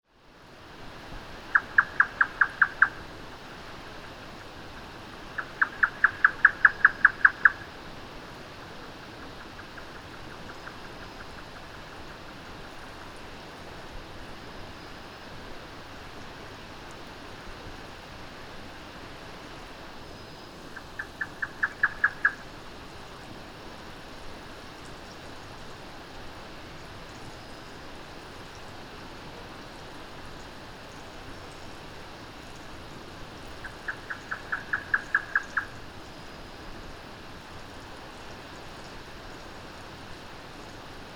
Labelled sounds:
Grey Nightjar (Caprimulgus jotaka)
- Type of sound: song
- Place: Kanchula Kharak, Uttarakhand, India
- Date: 2019-04-22 4:53